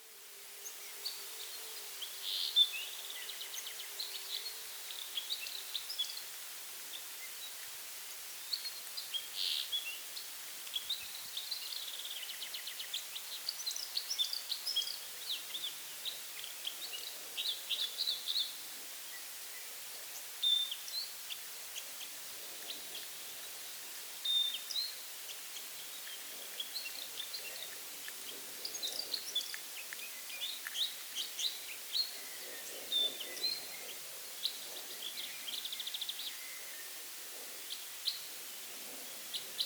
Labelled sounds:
Red Crossbill (Loxia curvirostra)
- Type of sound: call, song
- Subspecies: curvirostra
- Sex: male
- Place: Haut-Jura, Gex, Ain, France
- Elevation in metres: 1450
- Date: 2014-05-23 11:00
- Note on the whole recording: Same bird as XC180152, singing on top of a conifer